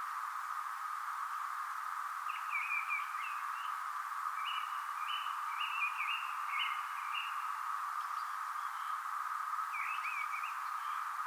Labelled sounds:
Song Thrush (Turdus philomelos)
- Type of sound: song